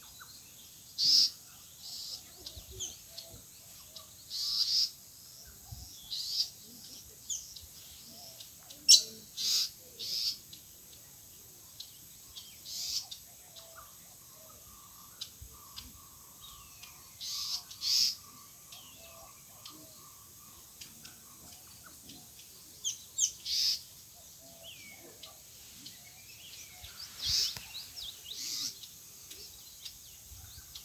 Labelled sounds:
Broad-billed Flycatcher (Myiagra ruficollis)
- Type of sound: song